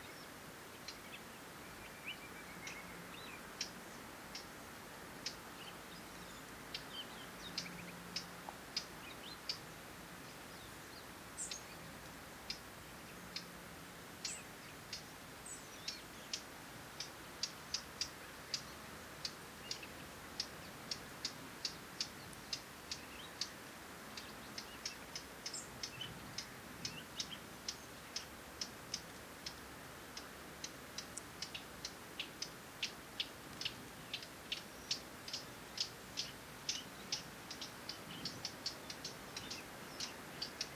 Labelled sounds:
Eurasian Blackcap (Sylvia atricapilla)
- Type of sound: call